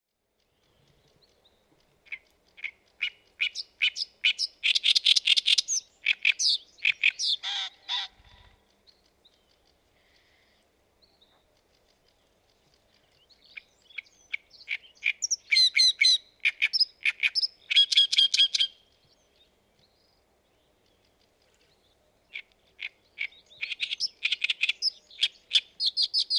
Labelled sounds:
Oriental Reed Warbler (Acrocephalus orientalis)
- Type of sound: song
- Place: Muraviovka Park, Russian Federation
- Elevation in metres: 120
- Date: 2016-05-31 16:55